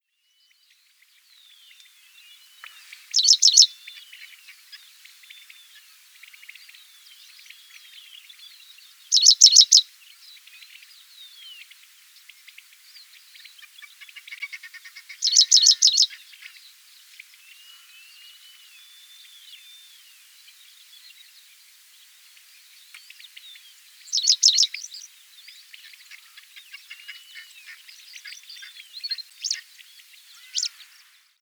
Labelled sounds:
African Pipit (Anthus cinnamomeus)
- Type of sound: song
- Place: Barrydale (near Overberg DC), Overberg District Municipality, Western Cape, South Africa
- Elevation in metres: 170
- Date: 2015-11-01 09:00